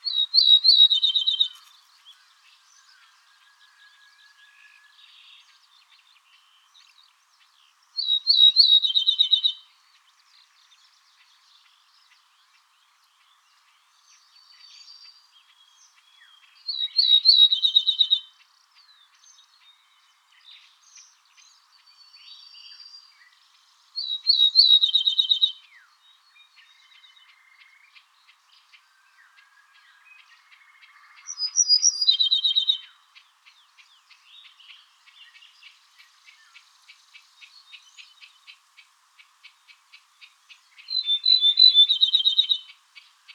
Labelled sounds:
Ortolan Bunting (Emberiza hortulana)
- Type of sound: song